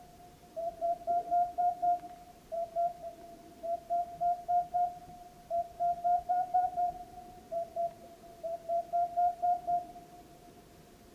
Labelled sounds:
Boreal Owl (Aegolius funereus)